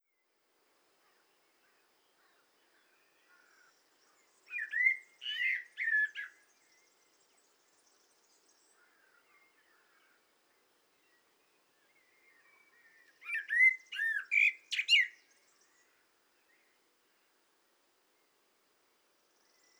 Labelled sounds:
Common Blackbird (Turdus merula)
- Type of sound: song
- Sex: male
- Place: Arrondissement de Grasse (near Caussols), Alpes-Maritimes, Provence-Alpes-Côte d'Azur, France
- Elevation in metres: 1100
- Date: 2023-05-25 15:00